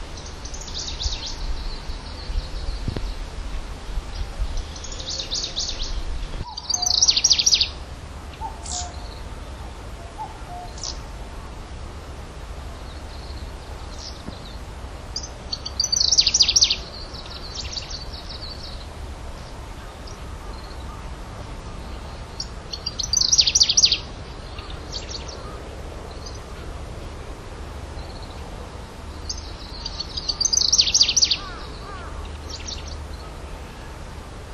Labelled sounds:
Middendorff's Grasshopper Warbler (Helopsaltes ochotensis)
- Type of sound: song
- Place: Shikotan, Russian Federation
- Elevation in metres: 10
- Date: 2013-06-20 09:00